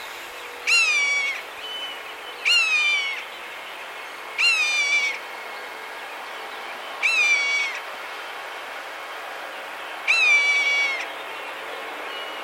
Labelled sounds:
Common Buzzard (Buteo buteo)
- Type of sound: call